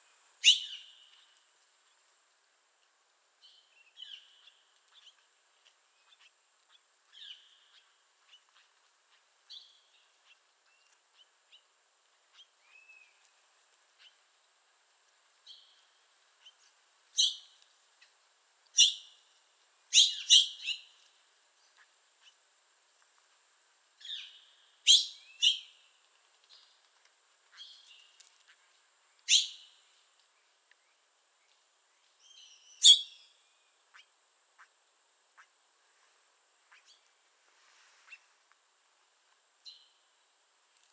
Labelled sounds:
Mexican Jay (Aphelocoma wollweberi)
- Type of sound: call